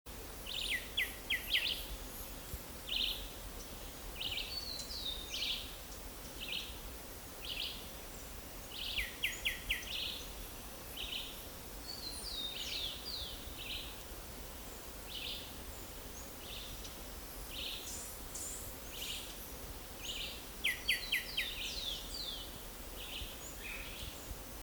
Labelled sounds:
White-winged Becard (Pachyramphus polychopterus)
- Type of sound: song
- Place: Atibaia, São Paulo, Brazil
- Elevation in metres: 800
- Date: 2014-12-01 02:00